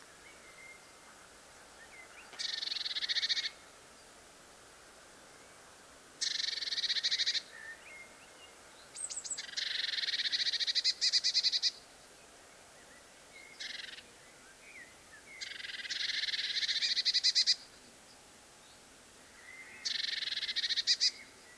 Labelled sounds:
Eurasian Blue Tit (Cyanistes caeruleus)
- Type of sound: call
- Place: Arrondissement de Poitiers (near Coussay), Vienne, Nouvelle-Aquitaine, France
- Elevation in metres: 90
- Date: 2014-03-17 18:00